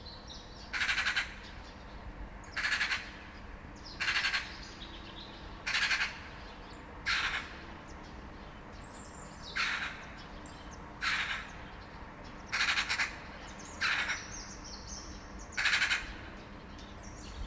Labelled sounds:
Eurasian Magpie (Pica pica)
- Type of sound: alarm call